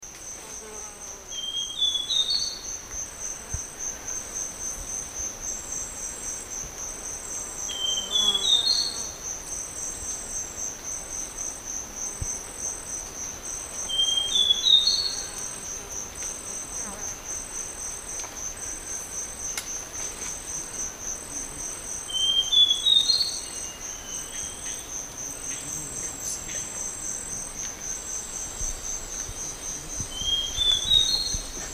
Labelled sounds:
Northern Chestnut-tailed Antbird (Sciaphylax castanea)
- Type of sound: song
- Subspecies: centunculorum
- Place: Allpahuayo-Mishana reserve, Peru
- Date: 2010-10-11